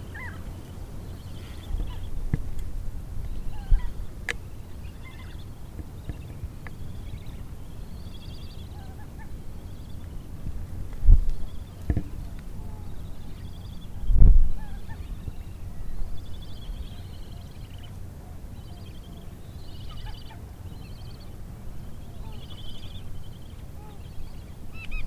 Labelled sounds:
Crab-plover (Dromas ardeola)